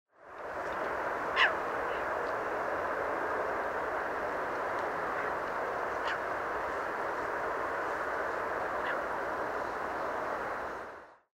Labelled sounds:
Short-eared Owl (Asio flammeus)
- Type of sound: call
- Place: Oostende-Brugge International Airport (near Oostende), West-Vlaanderen, Vlaanderen, Belgium
- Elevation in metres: 0
- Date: 2020-11-10 17:00
- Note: Calls of a bird in flight. One of about 6 birds flying around above the weedy field